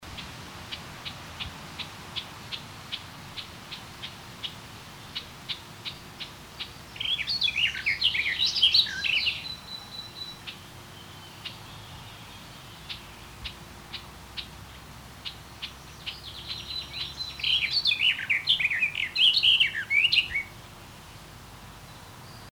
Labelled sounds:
Garden Warbler (Sylvia borin)
- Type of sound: call, song
- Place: Fairyhill, Denmark
- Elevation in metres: 38
- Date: 2011-05-15 09:30